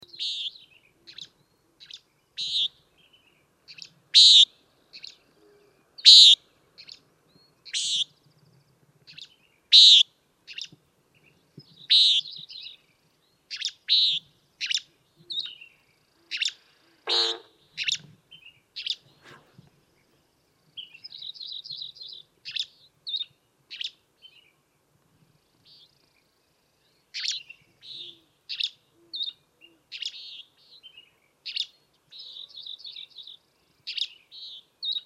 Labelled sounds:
Common Nighthawk (Chordeiles minor)
- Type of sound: call, booming
- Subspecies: henryi
- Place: Upper Eagle Creek, Greenlee County, Arizona, United States
- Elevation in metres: 1600
- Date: 2020-05-26 04:47